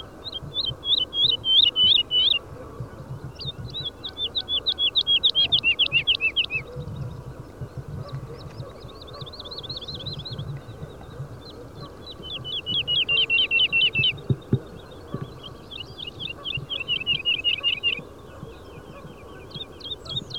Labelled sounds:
Woodlark (Lullula arborea)
- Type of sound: song